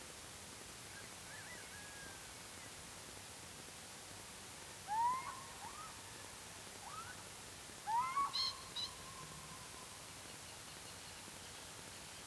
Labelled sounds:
Little Owl (Athene noctua)